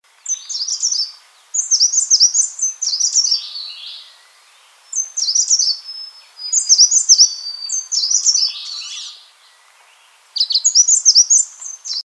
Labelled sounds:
Grey-sided Bush Warbler (Cettia brunnifrons)
- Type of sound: song
- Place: Singhalila NP, Darjeeling, India
- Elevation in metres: 2800
- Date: 2009-05-03